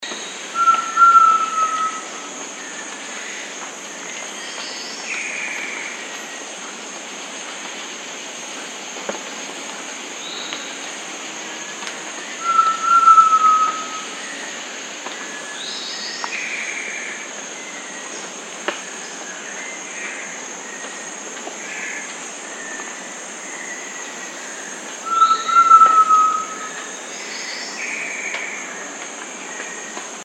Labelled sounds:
Ochre-striped Antpitta (Grallaria dignissima)
- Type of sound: song
- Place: Gareno Lodge, 80km east of Tena, Napo, Ecuador
- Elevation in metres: 380
- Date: 2007-01-20 09:48